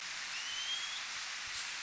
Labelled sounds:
Grey-capped Tyrannulet (Phyllomyias griseocapilla)
- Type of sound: call
- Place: Siderópolis, Santa Catarina state, Brazil
- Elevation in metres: 480
- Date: 2015-06-17 13:30